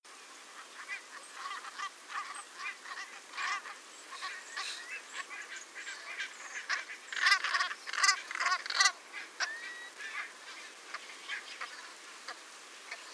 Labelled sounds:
Brant Goose (Branta bernicla)
- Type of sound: call
- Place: Buren, Ameland, Friesland, Netherlands
- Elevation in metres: 0
- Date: 2021-04-16 12:00